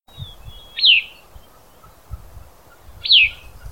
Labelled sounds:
Grey-cheeked Thrush (Catharus minimus)
- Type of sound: call
- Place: Salmon Lake, Nome Census Area, Alaska, United States
- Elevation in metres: 140
- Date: 2017-06-03 07:00